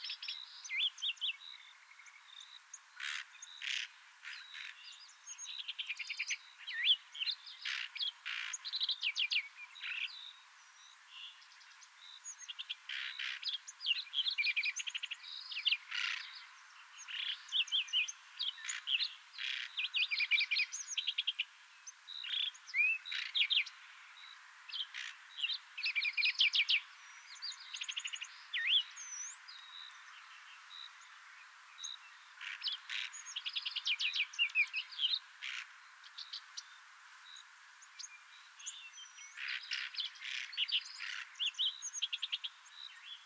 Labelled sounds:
Lark Sparrow (Chondestes grammacus)
- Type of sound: song